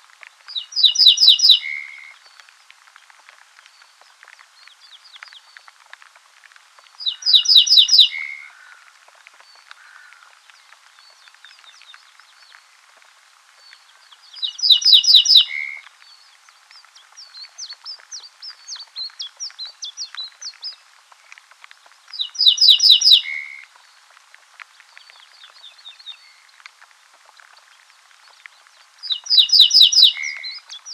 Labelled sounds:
Ortolan Bunting (Emberiza hortulana)